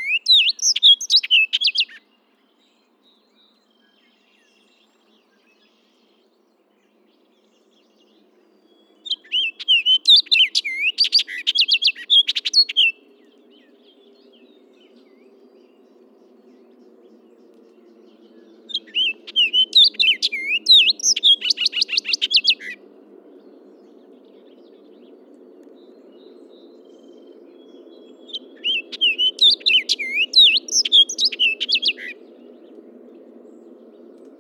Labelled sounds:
Orchard Oriole (Icterus spurius)
- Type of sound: song